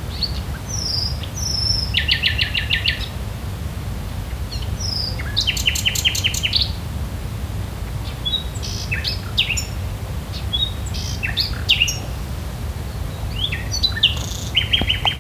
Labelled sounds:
Common Nightingale (Luscinia megarhynchos)
- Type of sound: song